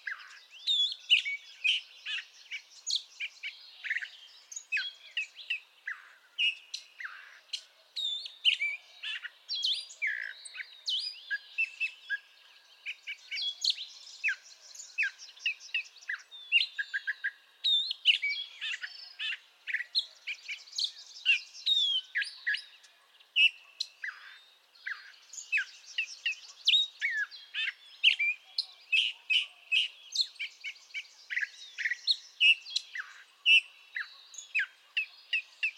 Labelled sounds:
Ocellated Thrasher (Toxostoma ocellatum)
- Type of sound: song